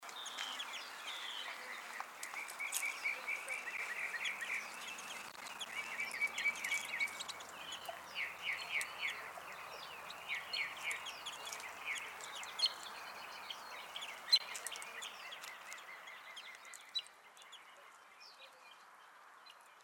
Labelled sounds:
Red Crossbill (Loxia curvirostra)
- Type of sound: flight call
- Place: Brawley, Imperial County, California, United States
- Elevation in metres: -30
- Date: 1997-03-26
- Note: terrible recording, very faint, a couple of start and toward end, look like Type 2; perhaps something slightly different after 0:07, but could still be Type 2; Brawley cemetery; a rare irruptive species at this location; attracted by introduced pine species